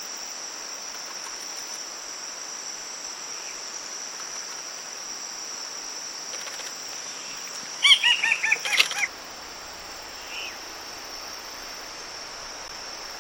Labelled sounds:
Spot-tailed Sparrowhawk (Accipiter trinotatus)
- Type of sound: song